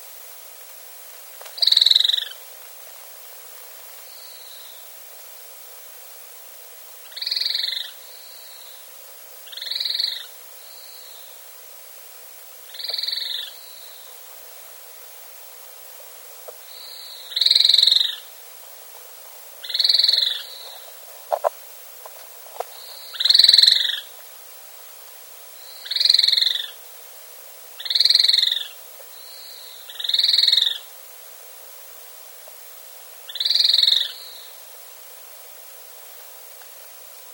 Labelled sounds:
Perija Tapaculo (Scytalopus perijanus)
- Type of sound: song
- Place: Cesar, Manaure, Serranía del Perijá, arriba de El Cinco, Colombia
- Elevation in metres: 2800
- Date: 2009-02-15 09:30
- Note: A couple of Tapaculos inside of Chusquea bamboo up to El Cinco sector